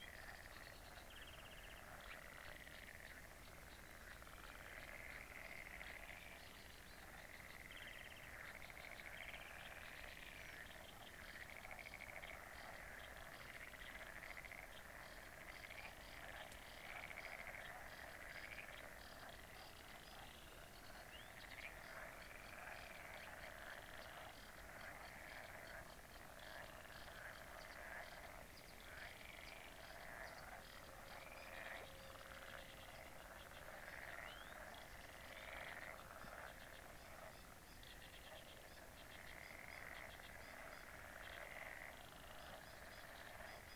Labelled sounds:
Baillon's Crake (Zapornia pusilla)
- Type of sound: song